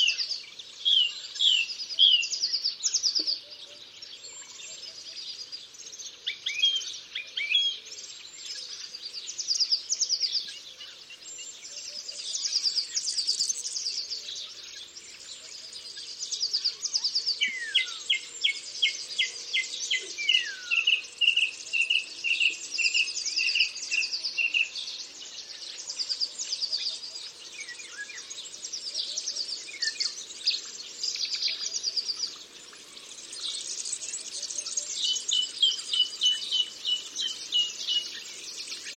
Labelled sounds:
Song Thrush (Turdus philomelos)
- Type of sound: song